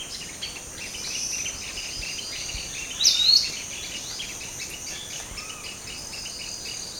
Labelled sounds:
Yellow Tyrannulet (Capsiempis flaveola)
- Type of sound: song
- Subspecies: cerula
- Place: Arauquita, Arauca, Colombia
- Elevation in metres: 130
- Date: 2014-11-26 06:23